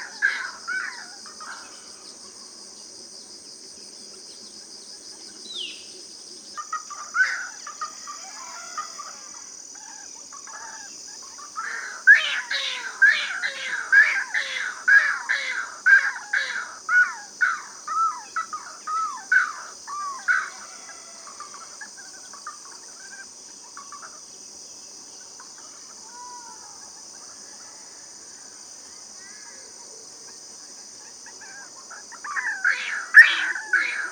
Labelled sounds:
Pale-vented Bush-hen (Amaurornis moluccana)
- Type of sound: call